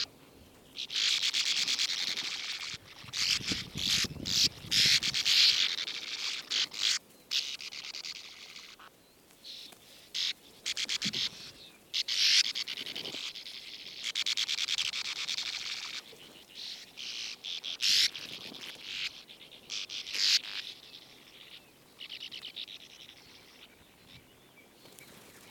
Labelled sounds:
Sand Martin (Riparia riparia)